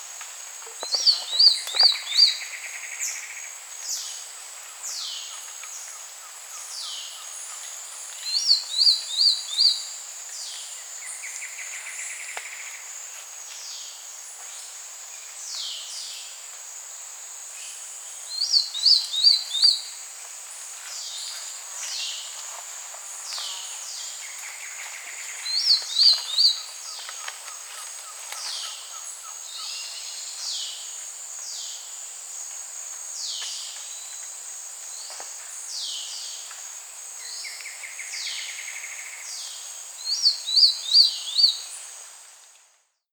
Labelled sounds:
Rio Suno Antwren (Myrmotherula sunensis)
- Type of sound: song
- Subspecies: sunensis
- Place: Parque Nacional Yasuní, Orellana, Ecuador
- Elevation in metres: 240
- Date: 2019-07-02 12:30